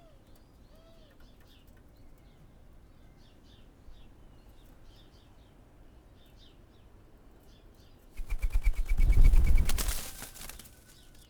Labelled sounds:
Eurasian Collared Dove (Streptopelia decaocto)